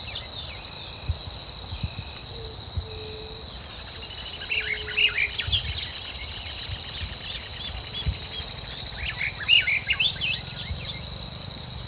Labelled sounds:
Swainson's Thrush (Catharus ustulatus)